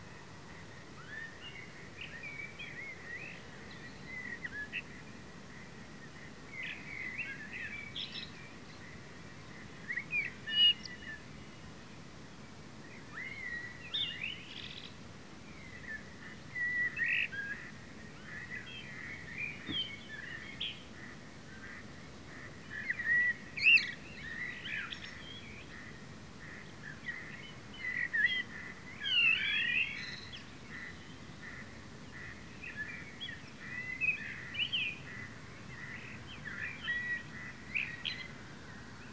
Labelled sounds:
Common Blackbird (Turdus merula)
- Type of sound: dawn song, song
- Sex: male
- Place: Hachmühlen, Niedersachsen, Germany
- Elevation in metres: 110
- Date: 2021-02-28 06:12